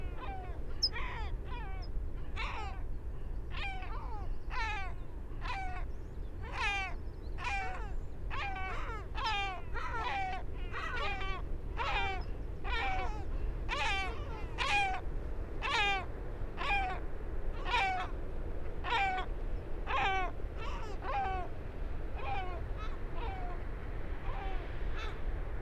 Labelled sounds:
Great Black-backed Gull (Larus marinus)
- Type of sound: flight call
- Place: Skokholm Island, Pembrokeshire, Wales, United Kingdom
- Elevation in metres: 30
- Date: 2016-05-19 06:22
- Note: Great black-backed gull call ... not filtered ... parabolic ... background noise